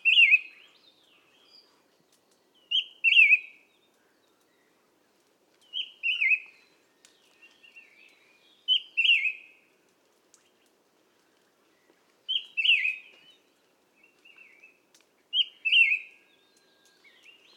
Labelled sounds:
White-whiskered Laughingthrush (Trochalopteron morrisonianum)
- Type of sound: song